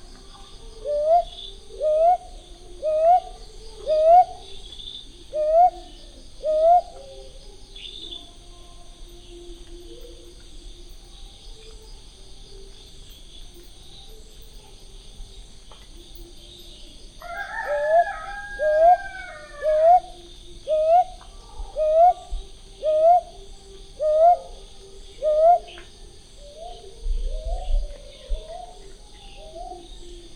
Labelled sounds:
Brown Hawk-Owl (Ninox scutulata)
- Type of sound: call